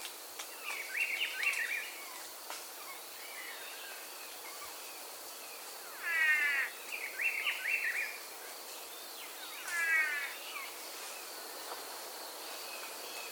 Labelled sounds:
Long-tailed Manakin (Chiroxiphia linearis)